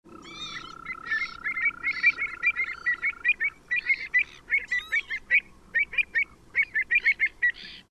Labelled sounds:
Pied Avocet (Recurvirostra avosetta)
- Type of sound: alarm call
- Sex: female, male
- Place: Gmina Leszno (near Białutki), Warsaw West County, Masovian Voivodeship, Poland
- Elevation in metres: 90
- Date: 2016-05-21 14:00
- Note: Breeding birds scared by human (photographer)